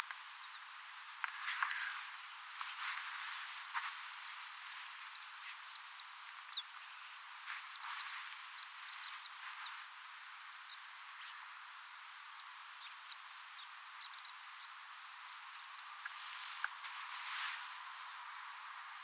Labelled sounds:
Horned Lark (Eremophila alpestris)
- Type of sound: flight call
- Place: Sandy Hook, Monmouth Co., NJ, United States
- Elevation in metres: 0
- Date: 2021-12-10 09:00